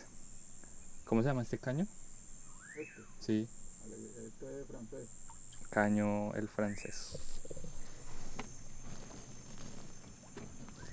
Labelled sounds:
Pauraque (Nyctidromus albicollis)
- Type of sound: song